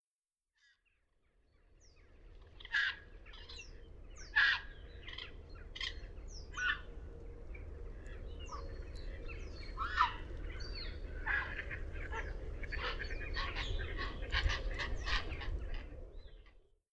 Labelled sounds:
Grey Heron (Ardea cinerea)
- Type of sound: call
- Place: Pla d'Urgell (near Vila-sana), Lleida, Catalunya, Spain
- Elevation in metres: 240
- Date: 2020-01-18 8:37
- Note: Calls given from a pair of birds nest-building in a substantial reed-bed. One bird was seen frequently flying to the site with large branches. There are two different call-types given, presumably from male and female birds